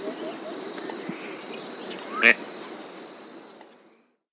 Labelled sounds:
Gadwall (Mareca strepera)
- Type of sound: call
- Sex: male
- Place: Almansil (near Almancil), Loulé, Faro, Portugal
- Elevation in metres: 0
- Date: 2016-04-20 10:00